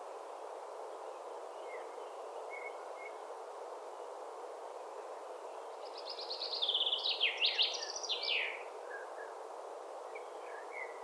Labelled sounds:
Common Chaffinch (Fringilla coelebs)
- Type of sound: song